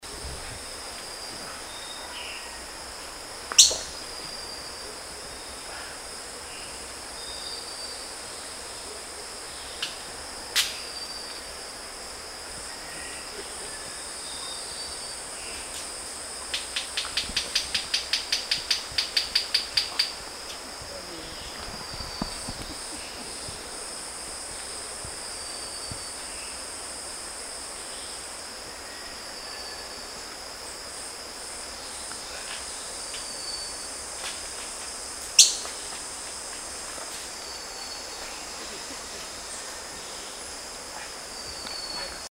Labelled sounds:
Red-capped Manakin (Ceratopipra mentalis)
- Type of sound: call
- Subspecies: ignifera
- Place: Los Cusingos, Alexander Skutch Farm, Costa Rica
- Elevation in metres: 500
- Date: 2012-07-07
- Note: Male following a female round